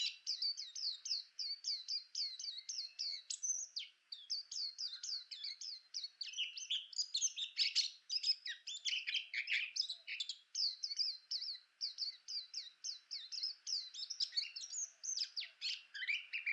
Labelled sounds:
Swinhoe's White-eye (Zosterops simplex)